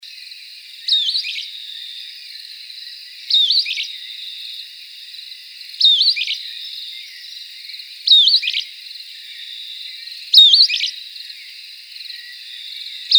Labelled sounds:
Sulphur-bellied Flycatcher (Myiodynastes luteiventris)
- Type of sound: dawn song
- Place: Puntarenas, Costa Rica
- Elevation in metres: 1400
- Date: 2013-05-26 04:45